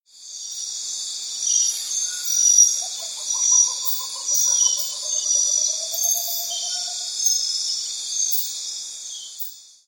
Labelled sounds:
Tawny-bellied Screech Owl (Megascops watsonii)
- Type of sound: call
- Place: Roura, Crique Saint-Georges, French Guiana
- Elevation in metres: 10
- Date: 2019-06-16 00:30
- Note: Sound recorded near a small river (tributary of the Comte river). Songs from Megacops Watsonii, Megascops Roraimae and Glaucidium Hardyi heard that night First uploaded as a mystery but then I came across XC268073 (and its very important discussion) which has a comparable structure. I suggest the present specie for its pitch (lower than Roraimae) but with no additional proof. Thanks to Peter Boesman for his feedback